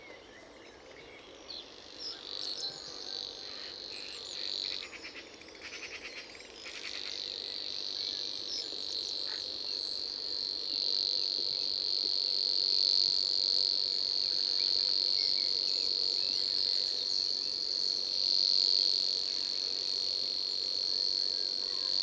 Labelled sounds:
Savi's Warbler (Locustella luscinioides)
- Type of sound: call, song
- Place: Gif-sur-Yvette, Essonne, Île-de-France, France
- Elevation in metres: 70
- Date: 2020-05-30 05:30